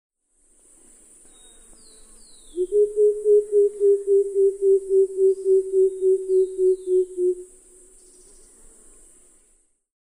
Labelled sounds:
Black-throated Coucal (Centropus leucogaster)